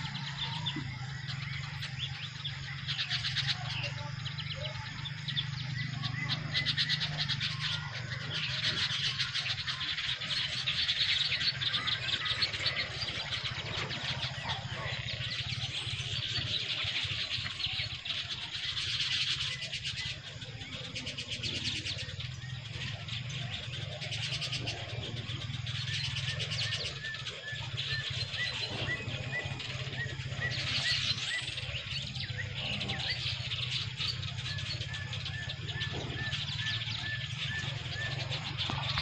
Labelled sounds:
Village Weaver (Ploceus cucullatus)
- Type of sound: song